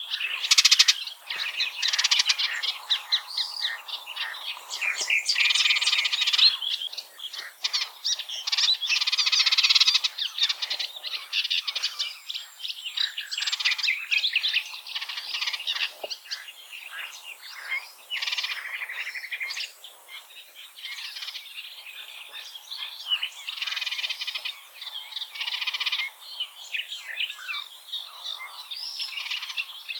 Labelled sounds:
Melodious Warbler (Hippolais polyglotta)
- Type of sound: call, various calls
- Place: Vauvert, Gard, Languedoc-Roussillon, France
- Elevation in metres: 0
- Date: 2017-05-12 06:30